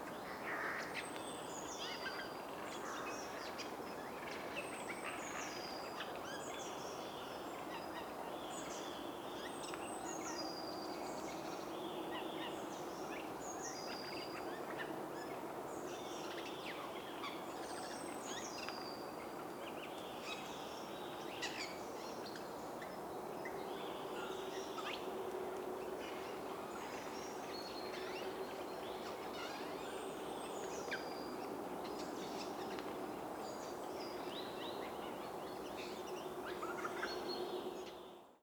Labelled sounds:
Eurasian Jay (Garrulus glandarius)